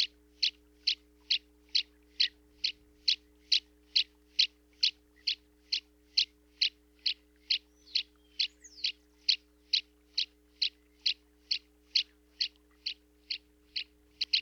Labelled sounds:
Jalca Tapaculo (Scytalopus frankeae)
- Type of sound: song